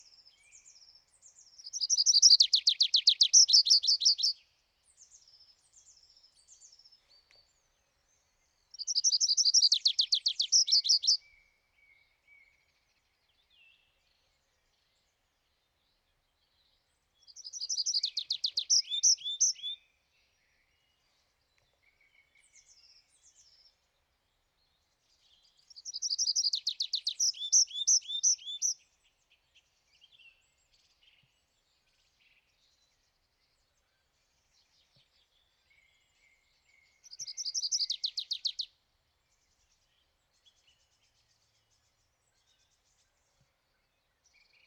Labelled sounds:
Tree Pipit (Anthus trivialis)
- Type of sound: song, subsong
- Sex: male
- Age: adult
- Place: Arrondissement de Montbard (near Montigny-sur-Armançon), Côte-d'Or, Bourgogne-Franche-Comté, France
- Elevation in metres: 320
- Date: 2023-04-16 07:45
- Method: in the hand